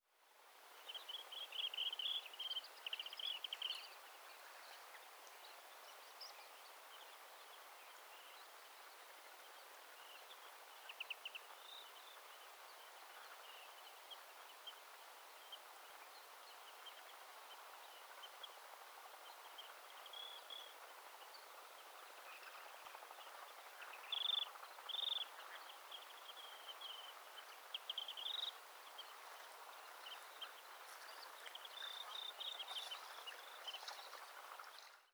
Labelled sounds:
Lesser Sand Plover (Charadrius mongolus)
- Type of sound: call
- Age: adult
- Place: Krong Kampot, Tuek Chhou, Kampot Province, Cambodia
- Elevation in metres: 0
- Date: 2023-02-04 18:00